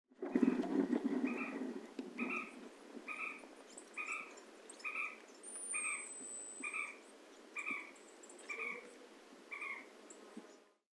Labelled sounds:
Unicolored Tapaculo (Scytalopus unicolor)
- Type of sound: song
- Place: Bosque protector Pagaibamba, Chotas, Cajamarca, Peru
- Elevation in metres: 3200
- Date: 2008-08-16 17:51
- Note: Playback was used in the area. In forest/paja ecotone. Only part of song. Birds first encountered in nearby Paja Blanca in 2007 by Dan Lane and Fernando Angulo on a Corbidi trip